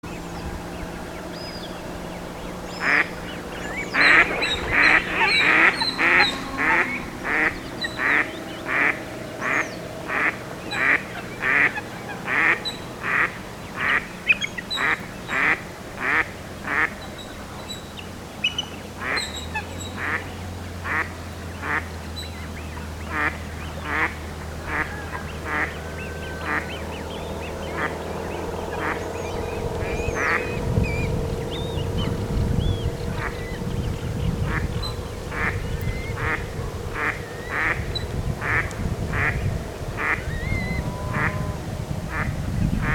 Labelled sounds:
Mallard (Anas platyrhynchos)
- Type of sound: alarm call
- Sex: female
- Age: juvenile
- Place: Kozlovskiy rayon, Chuvashia, Russian Federation
- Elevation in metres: 50
- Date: 2015-07-19 06:00